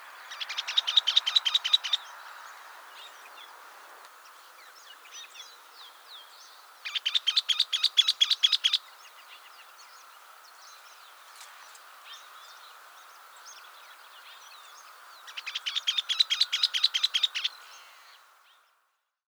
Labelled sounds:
Dusky-tailed Canastero (Pseudasthenes humicola)
- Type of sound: song